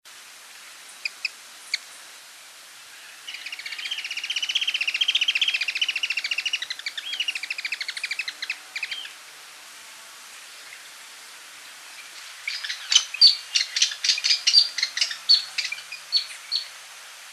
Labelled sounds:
Des Murs's Wiretail (Sylviorthorhynchus desmurii)
- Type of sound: call
- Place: Piedra Azul Alto, Puerto Montt, Llanquihue, Los Lagos, Chile
- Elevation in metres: 100
- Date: 2020-03-01 12:20
- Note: DCB 804-4